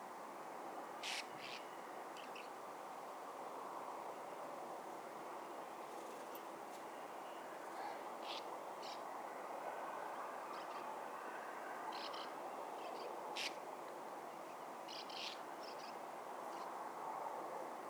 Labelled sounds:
Sand Martin (Riparia riparia)
- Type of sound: call, flight call
- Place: Kåddis, Umeå, Västerbottens län, Sweden
- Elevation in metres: 60
- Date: 2018-07-03 18:30